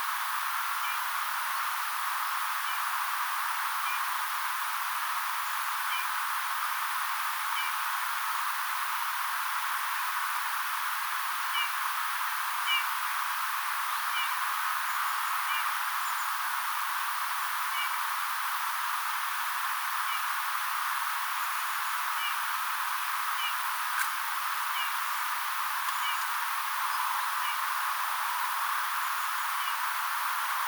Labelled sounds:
Eurasian Bullfinch (Pyrrhula pyrrhula)
- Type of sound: call
- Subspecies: pyrrhula
- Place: Vijfhoek Diemen, Netherlands
- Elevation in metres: 0
- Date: 2019-11-19 10:30
- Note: pyrrhula or not, this is the first trumpeter heard and recorded at our migration site de Vijfhoek